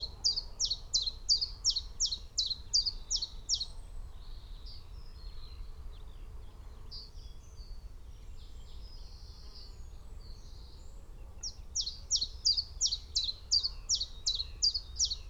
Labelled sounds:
Common Chiffchaff (Phylloscopus collybita)
- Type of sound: call, song
- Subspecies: collybita
- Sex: male
- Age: adult
- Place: Ryedale District (near West Lutton), North Yorkshire, England, United Kingdom
- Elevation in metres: 100
- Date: 2021-07-01 06:45
- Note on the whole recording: Chiffchaff song ... xlr SASS on tripod to Zoom H5 frontline mic ... not edited ... background noise